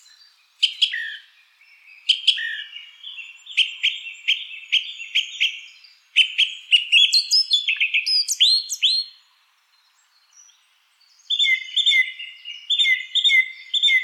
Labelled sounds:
Song Thrush (Turdus philomelos)
- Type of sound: song
- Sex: male
- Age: adult
- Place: Hattem, Hattem, Gelderland, Netherlands
- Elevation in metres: 20
- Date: 2024-03-03 07:00